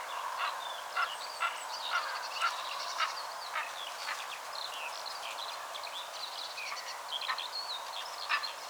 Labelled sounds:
Northern Raven (Corvus corax)
- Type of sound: flight call
- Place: Hov, Uppsala, Uppsala län, Sweden
- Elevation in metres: 30
- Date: 2024-03-07 11:15